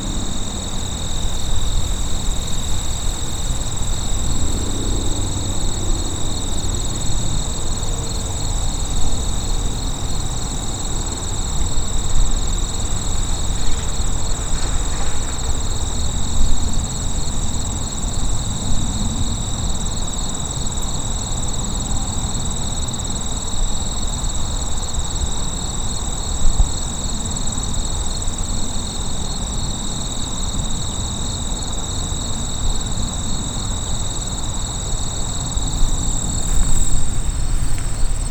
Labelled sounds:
Four-spotted tree cricket (Oecanthus quadripunctatus)
- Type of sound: calling song